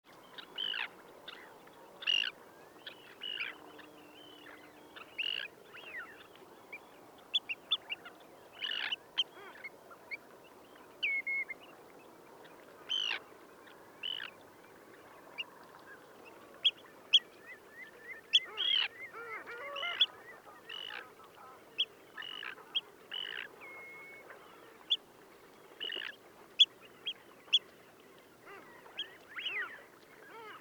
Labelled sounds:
Arctic Tern (Sterna paradisaea)
- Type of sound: call
- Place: Mývatn, Iceland
- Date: 2011-05-31 14:47